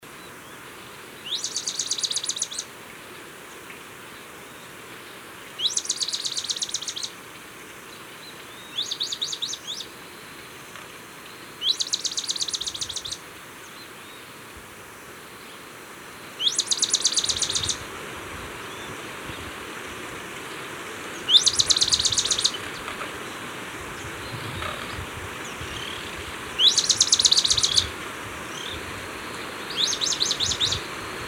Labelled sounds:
Bran-colored Flycatcher (Myiophobus fasciatus)
- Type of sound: call, calls
- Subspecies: crypterythrus
- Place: Loja: bank of Río Paquishapa at El Ingenio, Ecuador
- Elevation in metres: 1400
- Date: 1992-11-03 06:00